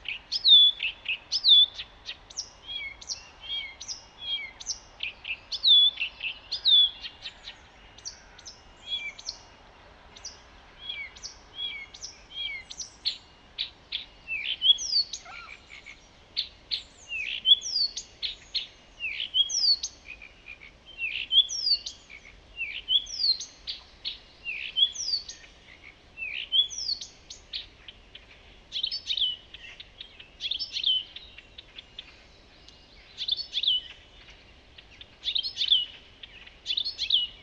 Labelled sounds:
Blyth's Reed Warbler (Acrocephalus dumetorum)
- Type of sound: song